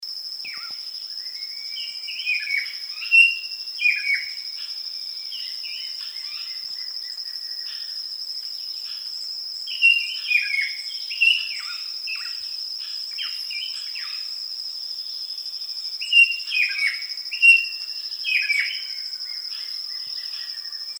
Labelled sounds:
Red-crowned Ant Tanager (Habia rubica)
- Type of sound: song
- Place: Ubatuba, SP. Prumirim, Brazil
- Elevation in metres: 140
- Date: 1994-12-31 06:40